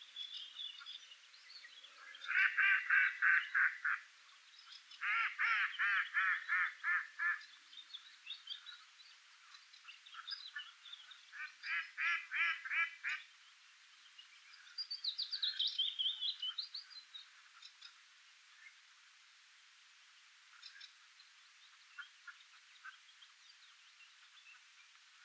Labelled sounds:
Willow Warbler (Phylloscopus trochilus)
- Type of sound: song